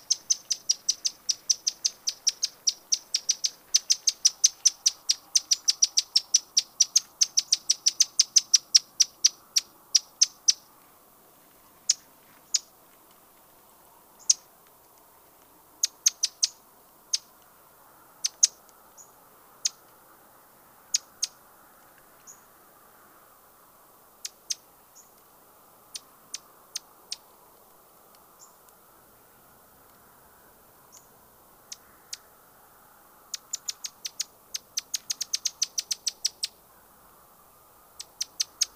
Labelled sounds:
Verdin (Auriparus flaviceps)
- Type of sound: call